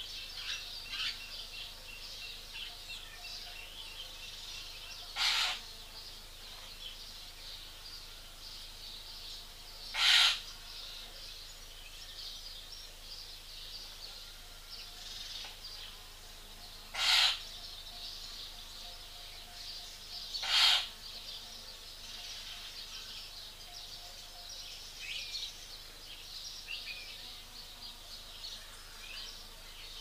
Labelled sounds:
Spotless Starling (Sturnus unicolor)